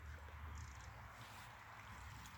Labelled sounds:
Eurasian Wren (Troglodytes troglodytes)
- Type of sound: call
- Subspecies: troglodytes
- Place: Gmina Kęty (near Malec), Oświęcim County, Lesser Poland Voivodeship, Poland
- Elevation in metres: 260
- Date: 2021-11-11 10:30
- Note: small forest near fish ponds